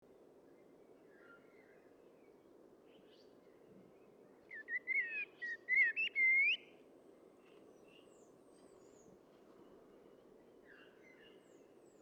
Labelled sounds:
Common Blackbird (Turdus merula)
- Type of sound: song
- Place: Lake Pearson, Selwyn District, Canterbury, New Zealand
- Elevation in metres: 650
- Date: 2013-10-16 07:30